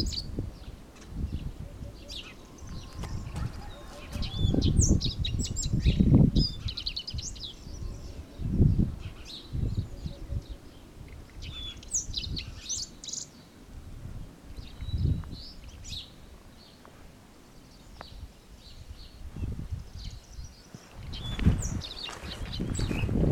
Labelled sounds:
Common Redstart (Phoenicurus phoenicurus)
- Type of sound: song